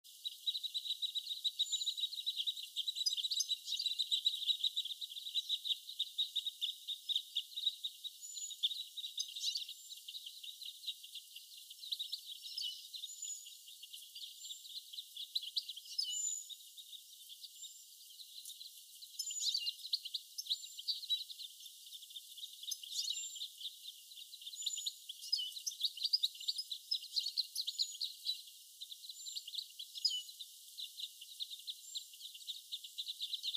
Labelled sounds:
European Goldfinch (Carduelis carduelis)
- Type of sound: call, flight call, song
- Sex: male
- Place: refugio de la serpiente, estepa, Sevilla, Andalucía, Spain
- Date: 2015-12-21